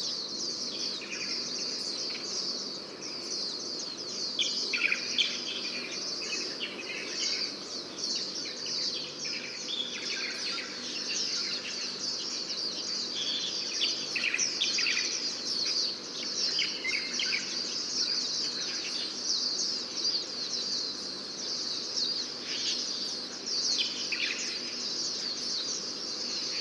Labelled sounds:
Light-vented Bulbul (Pycnonotus sinensis)